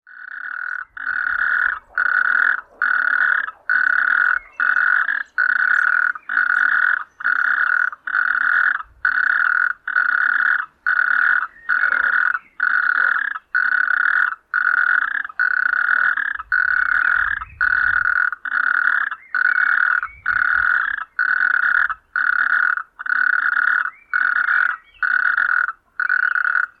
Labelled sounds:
Natterjack Toad (Epidalea calamita)
- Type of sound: advertisement call
- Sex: male
- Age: adult
- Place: Knäcken, Simrishamn, Simrishamn Municipality, Skåne County, Sweden
- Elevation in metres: 0
- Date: 2022-04-26 21:00
- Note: SNR 55db (ISO/ITU). Just one frog calling in a pond very close to the Baltic Sea